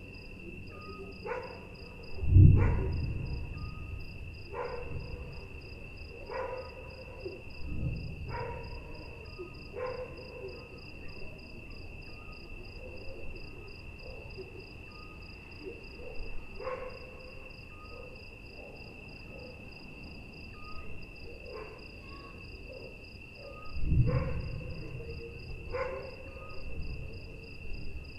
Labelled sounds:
Eurasian Scops Owl (Otus scops)
- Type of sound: song